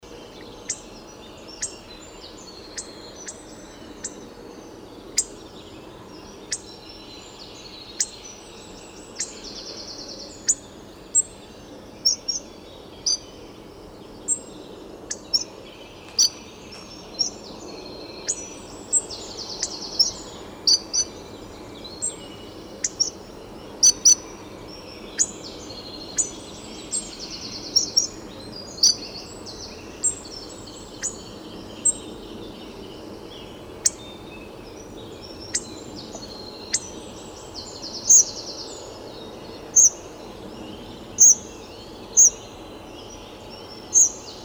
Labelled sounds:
Hawfinch (Coccothraustes coccothraustes)
- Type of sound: call, song
- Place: Lonnekerberg-West, Enschede, Overijssel, Netherlands
- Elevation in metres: 50
- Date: 2019-03-23 07:23